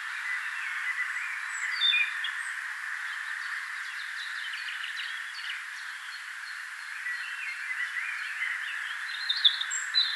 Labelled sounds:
European Robin (Erithacus rubecula)
- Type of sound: song